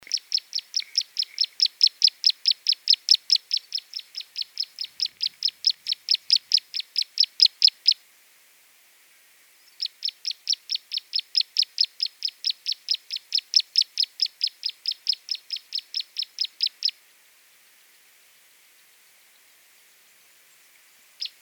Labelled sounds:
Karoo Prinia (Prinia maculosa)
- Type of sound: song
- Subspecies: maculosa
- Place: Cape of Good Hope NP, Western Cape, South Africa
- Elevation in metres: 120
- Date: 2019-10-18 10:22